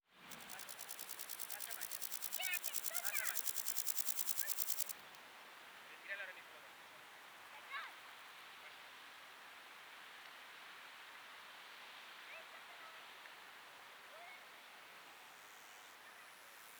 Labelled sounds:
French Grasshopper (Chorthippus saulcyi)
- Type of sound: calling song
- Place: Err, Pyrénées-Orientales, Occitanie, France
- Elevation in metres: 2400
- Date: 2023-08-15 12:00